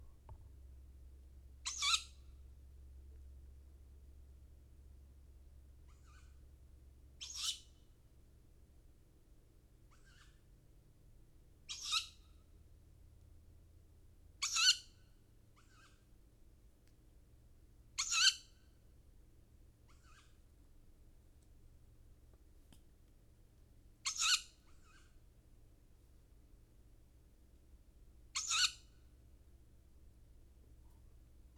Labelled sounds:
Tawny Owl (Strix aluco)
- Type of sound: call
- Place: Ryedale District (near Helperthorpe), North Yorkshire, England, United Kingdom
- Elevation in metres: 80
- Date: 2012-08-09 23:00